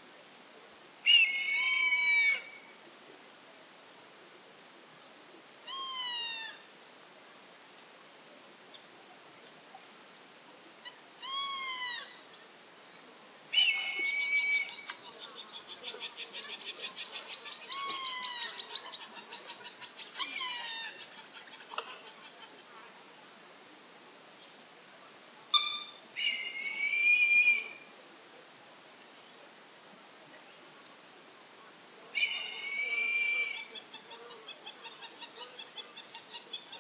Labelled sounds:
Black-collared Hawk (Busarellus nigricollis)
- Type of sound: call